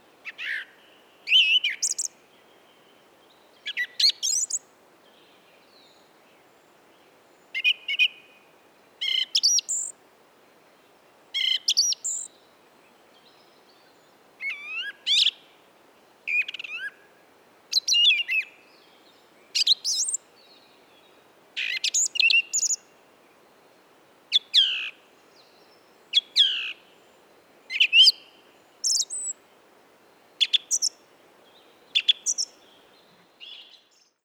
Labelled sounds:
Song Thrush (Turdus philomelos)
- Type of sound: song